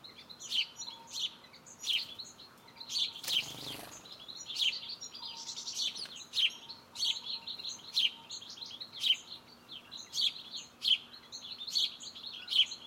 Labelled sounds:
House Sparrow (Passer domesticus)